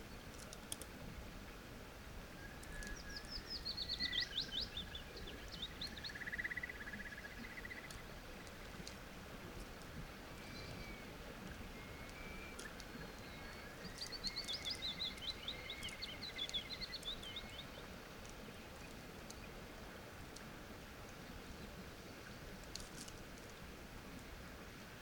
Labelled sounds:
Eurasian Whimbrel (Numenius phaeopus)
- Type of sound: song